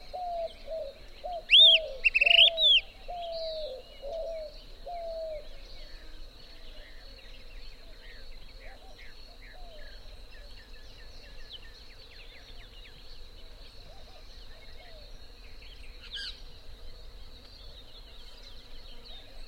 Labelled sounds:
Pileated Flycatcher (Xenotriccus mexicanus)
- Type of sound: song
- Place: Oaxaca, Teotitlan del Valle, Mexico
- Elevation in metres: 1700
- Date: 2015-06-28 08:30